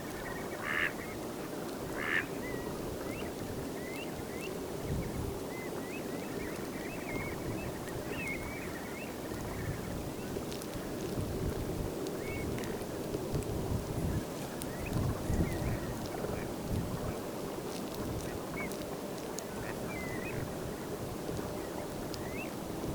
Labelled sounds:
Mallard (Anas platyrhynchos)
- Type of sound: call